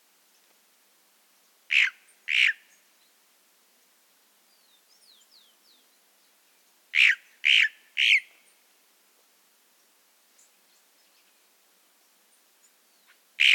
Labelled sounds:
Chalk-browed Mockingbird (Mimus saturninus)
- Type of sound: song